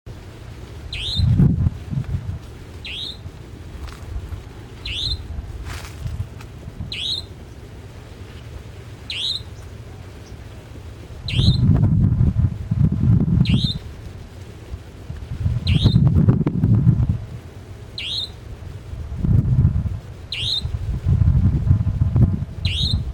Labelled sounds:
Savanna Nightjar (Caprimulgus affinis)
- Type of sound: song
- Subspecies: affinis
- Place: Serangan island (west), Bali, Indonesia
- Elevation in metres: 0
- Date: 2012-09-24 16:00